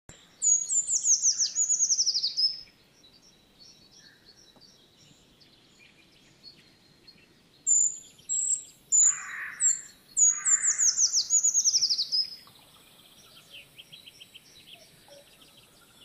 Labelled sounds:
Eurasian Treecreeper (Certhia familiaris)
- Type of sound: song
- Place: Oder-Spree (near Tauche), Brandenburg, Germany
- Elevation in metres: 70
- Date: 2016-04-23 05:27